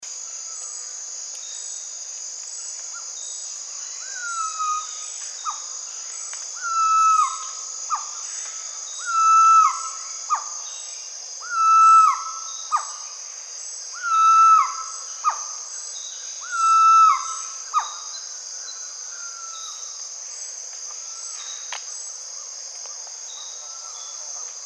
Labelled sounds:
Pavonine Quetzal (Pharomachrus pavoninus)
- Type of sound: song
- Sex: male
- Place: Tapauá, Amazonas, Brazil
- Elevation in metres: 70
- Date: 2012-08-23 09:00